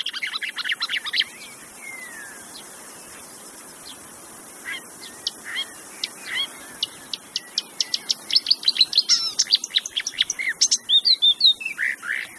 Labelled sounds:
Marsh Warbler (Acrocephalus palustris)
- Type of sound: song